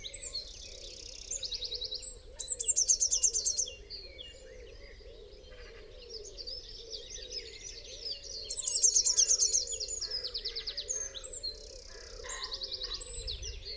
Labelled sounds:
Eurasian Blue Tit (Cyanistes caeruleus)
- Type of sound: call